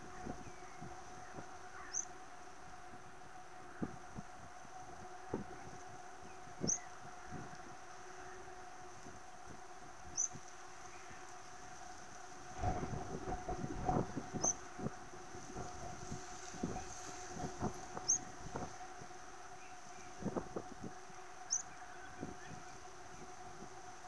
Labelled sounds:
Water Pipit (Anthus spinoletta)
- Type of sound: flight call
- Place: Tacumshin Lake (East End), County Wexford, Ireland
- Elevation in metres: 0
- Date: 2023-11-26 08:00